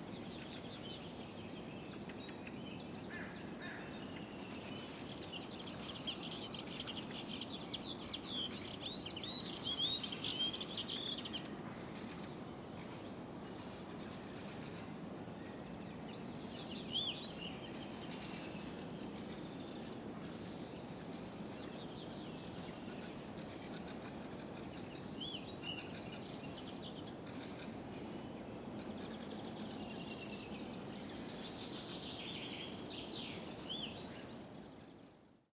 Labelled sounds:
Redwing (Turdus iliacus)
- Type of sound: song